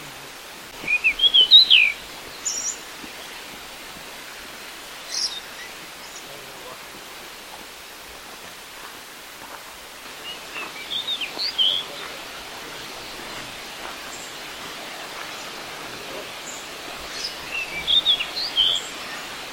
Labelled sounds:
Pied Bush Chat (Saxicola caprata)
- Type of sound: song
- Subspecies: fruticola
- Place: Apui, Alor, Indonesia
- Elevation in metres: 1100
- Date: 2014-10-10 09:30